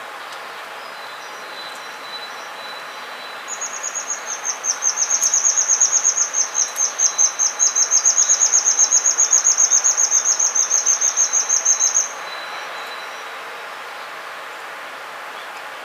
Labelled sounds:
European Crested Tit (Lophophanes cristatus)
- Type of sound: alarm call, call
- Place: Montpellier, Hérault, Occitanie, France
- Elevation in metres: 40
- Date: 2024-04-02 08:36